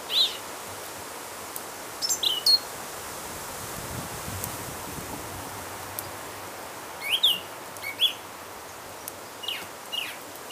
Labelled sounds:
Song Thrush (Turdus philomelos)
- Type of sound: song